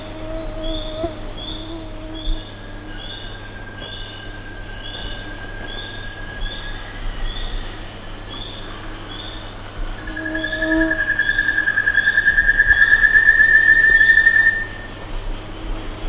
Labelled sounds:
Black-headed Antthrush (Formicarius nigricapillus)
- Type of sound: song
- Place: Bilsa Research Station, Ecuador
- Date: 2002-10-08 17:30
- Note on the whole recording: Distance to mike: 30 m. Response to playback. Bird approached on playback. five loudsongs. Habitat: Evergreen foothill forest, Secondary growth. Ref: EC04B289